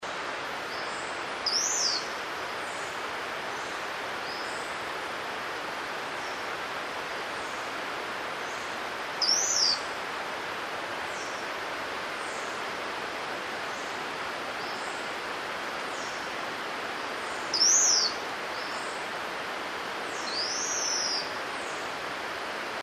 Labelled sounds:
Slaty-backed Chat-Tyrant (Ochthoeca cinnamomeiventris)
- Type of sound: song
- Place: Azuay, Ecuador
- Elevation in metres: 3200
- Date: 2014-11-14 12:30